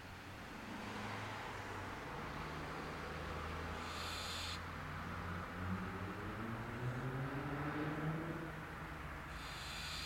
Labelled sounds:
Western Barn Owl (Tyto alba)